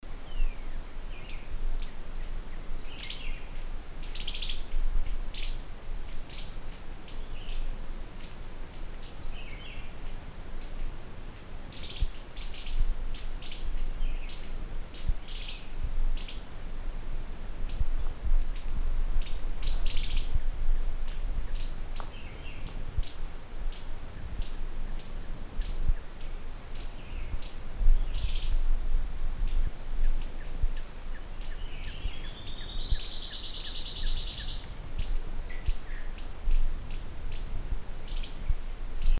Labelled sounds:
Silvered Antbird (Sclateria naevia)
- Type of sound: call
- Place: Floresta Ombrófila de Transição, Mata da Água Fria, Guaraí, Tocantins, Brazil
- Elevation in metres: 280
- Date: 2014-03-15 09:00